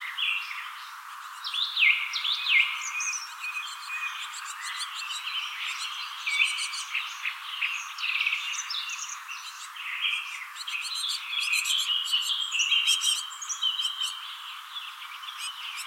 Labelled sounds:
Great Tit (Parus major)
- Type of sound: call
- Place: Siebentischwald, Augsburg, Bavarian Swabia, Bavaria, Germany
- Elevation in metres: 500
- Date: 2014-06-02 06:30
- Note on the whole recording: "call - juvenile" -- In open-mixed forest -- sound was trapped